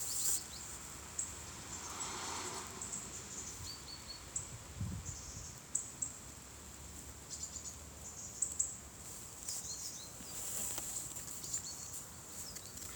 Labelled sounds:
Hawfinch (Coccothraustes coccothraustes)
- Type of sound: call